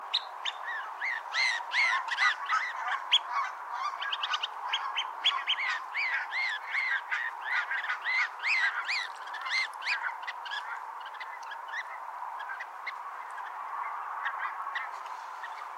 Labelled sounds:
Red Phalarope (Phalaropus fulicarius)
- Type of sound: call, song
- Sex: male
- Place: Longyearbyen, Svalbard, Norway
- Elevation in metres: 20
- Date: 2018-06-08 05:00
- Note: Zoom F4 Telinga MKII